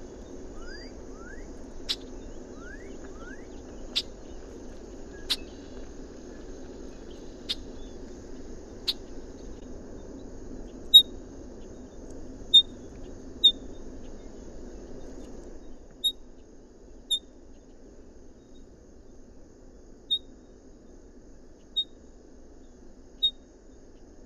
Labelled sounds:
Red-winged Blackbird (Agelaius phoeniceus)
- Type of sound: call